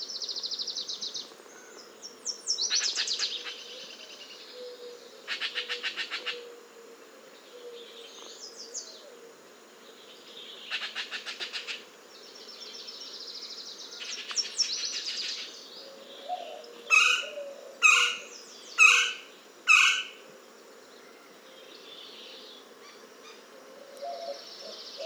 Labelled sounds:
White-winged Dove (Zenaida asiatica)
- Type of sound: song